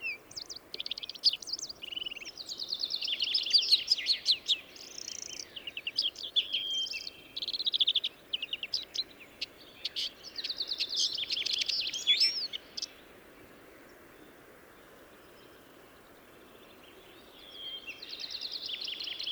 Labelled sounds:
Red-backed Shrike (Lanius collurio)